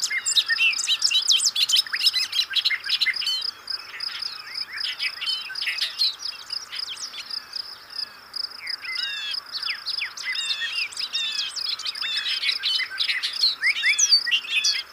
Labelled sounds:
Bobolink (Dolichonyx oryzivorus)